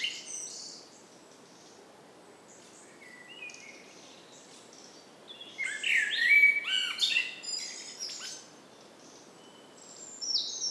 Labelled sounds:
Common Blackbird (Turdus merula)
- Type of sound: song